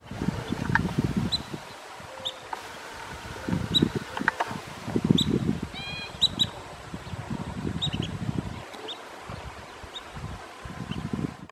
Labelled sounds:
Long-billed Dowitcher (Limnodromus scolopaceus)
- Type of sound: flight call
- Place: Jones Lake, Aransas National Wildlife Refuge, Calhoun County, Texas, United States
- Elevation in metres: 0
- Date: 2016-04-02 19:00